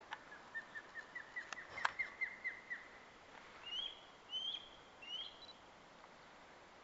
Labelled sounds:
Western Osprey (Pandion haliaetus)
- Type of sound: flight call
- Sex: female
- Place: Zvenigovsky District, Mari El Republic, Russian Federation
- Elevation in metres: 70
- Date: 2013-05-20 13:30